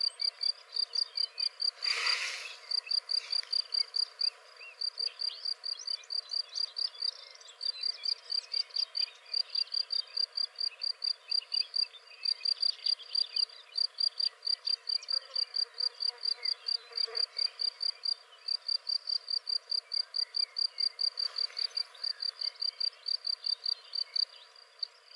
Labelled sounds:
Field Cricket (Gryllus campestris)
- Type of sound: song